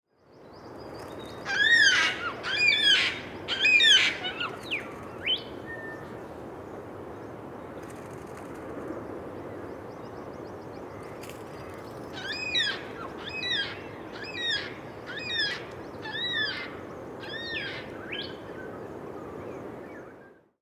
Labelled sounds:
Yellow-tailed Black Cockatoo (Zanda funerea)
- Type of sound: call
- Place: Ansons Bay, Break O'Day Council, Tasmania, Australia
- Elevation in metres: 10
- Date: 2020-11-22 07:30